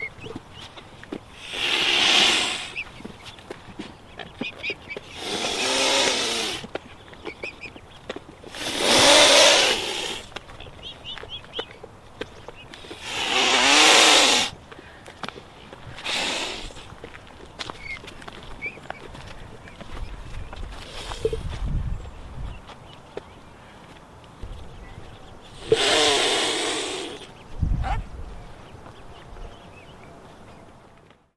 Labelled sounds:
Mute Swan (Cygnus olor)
- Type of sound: calls in aggression